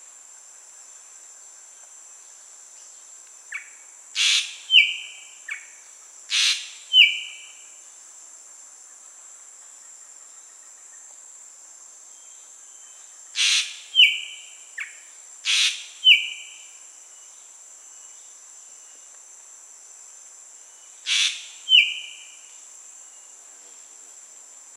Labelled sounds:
Hair-crested Drongo (Dicrurus hottentottus)
- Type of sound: song